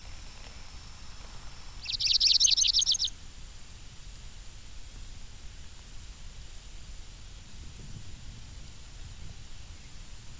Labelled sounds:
Ochre-breasted Pipit (Anthus nattereri)